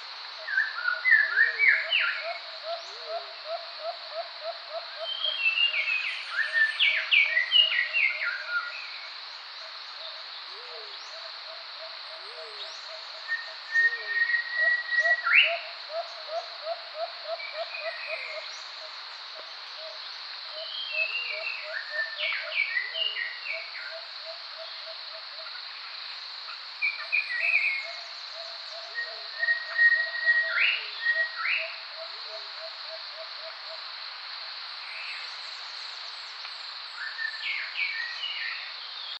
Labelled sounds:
White-vented Whistler (Pachycephala homeyeri)
- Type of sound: song